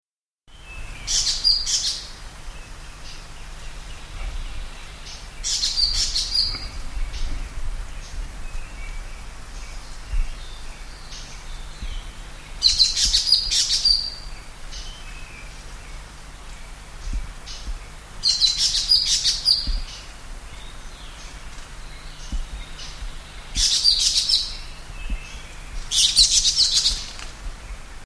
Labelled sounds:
Common Square-tailed Drongo (Dicrurus ludwigii)
- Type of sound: call
- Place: Ndundulu, Udzungwa Mts, Iringa Region, Tanzania
- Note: The typical call notes of the Drongo in a feeding party (a few species can be heard - but the EF Warbler is the most easy to be heard - listen for the the slow and low frequency 'tick tick tick' for the EF warbler)